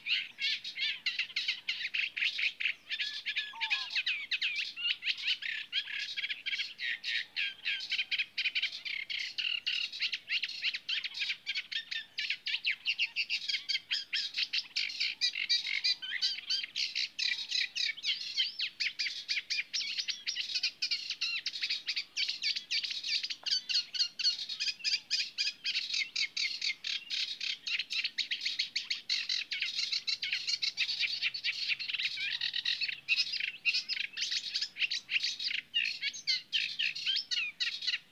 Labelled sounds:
Eurasian Reed Warbler (Acrocephalus scirpaceus)
- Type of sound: song
- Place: Hjälstaviken, Sweden
- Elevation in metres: 0
- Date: 2015-06-06 01:18
- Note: Song from the reed in the middle of the night. Close neighbour to XC292059